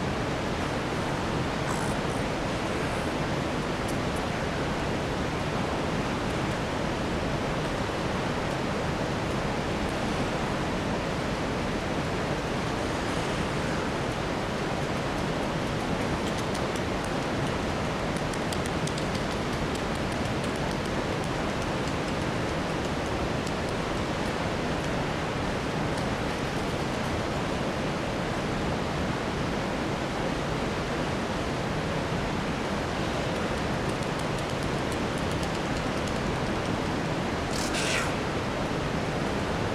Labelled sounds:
Oilbird (Steatornis caripensis)